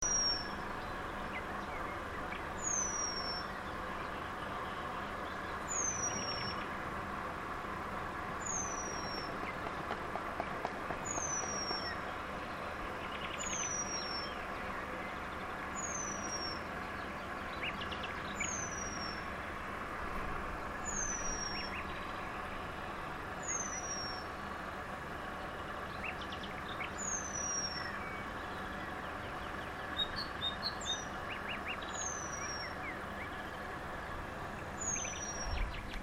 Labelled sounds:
Eurasian Penduline Tit (Remiz pendulinus)
- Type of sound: call
- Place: Lučenec, Lučenec, Banskobystrický kraj, Slovakia
- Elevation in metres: 30
- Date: 2018-06-09 11:00